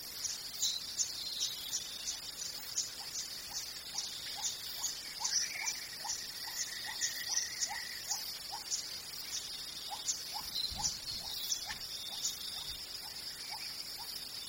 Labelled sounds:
Little Cuckoo-Dove (Macropygia ruficeps)
- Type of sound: song
- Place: Paya Maga, Sarawak, Borneo, Malaysia
- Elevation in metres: 900
- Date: 2015-04-02 15:00